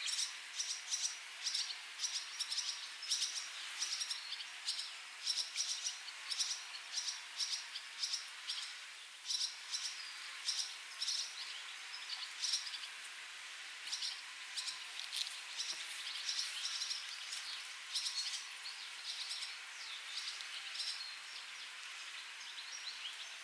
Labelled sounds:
Barn Swallow (Hirundo rustica)